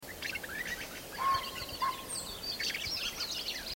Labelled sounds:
Naumann's Thrush (Turdus naumanni)
- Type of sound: call
- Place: Wutai Shan, Shanxi province, China
- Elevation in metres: 1800
- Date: 2006-05-14 08:00